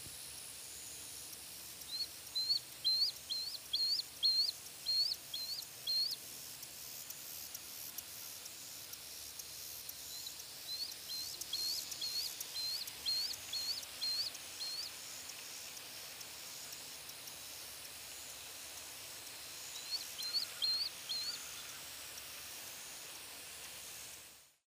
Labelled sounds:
Swallow-tailed Kite (Elanoides forficatus)
- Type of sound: flight call